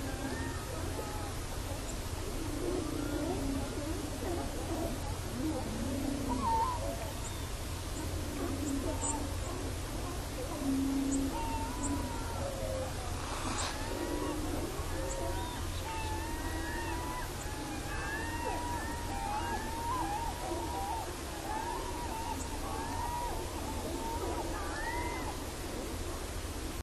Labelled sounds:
Glaucous-winged Gull (Larus glaucescens)
- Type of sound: call